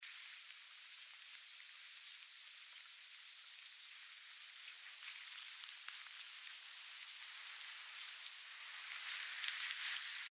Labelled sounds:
Eurasian Penduline Tit (Remiz pendulinus)
- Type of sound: call
- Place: Kizil Agash NP, Azerbaijan
- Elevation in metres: -30
- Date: 2022-03-01 09:30